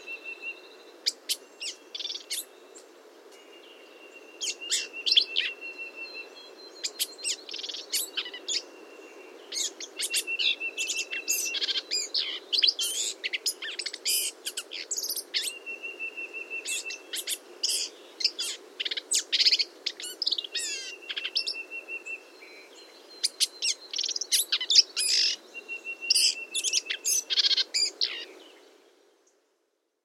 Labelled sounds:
Black-capped Vireo (Vireo atricapilla)
- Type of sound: song